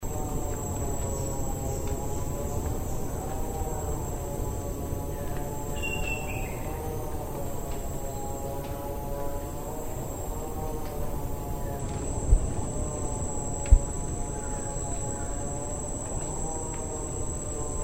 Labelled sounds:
Cinnamon Woodpecker (Celeus loricatus)
- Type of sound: flight call, song
- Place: Bahía Solano, Choco, Colombia
- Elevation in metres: 70
- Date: 2012-11-22 07:00